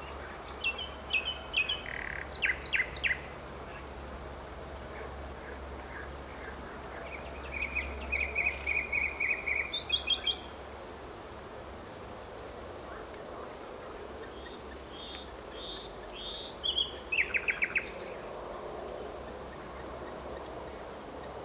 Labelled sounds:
Common Nightingale (Luscinia megarhynchos)
- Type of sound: song